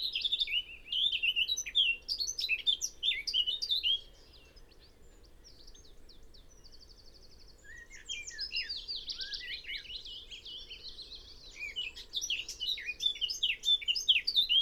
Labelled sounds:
Willow Warbler (Phylloscopus trochilus)
- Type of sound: song